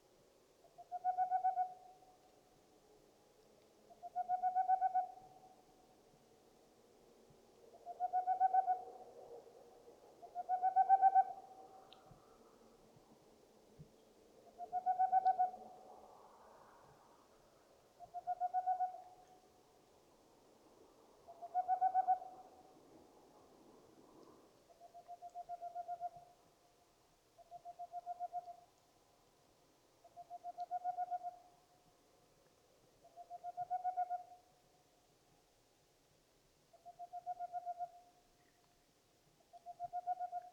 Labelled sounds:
Boreal Owl (Aegolius funereus)
- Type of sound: song
- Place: Nanchez, Jura, Bourgogne-Franche-Comté, France
- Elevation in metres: 1000
- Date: 2021-03-24 20:00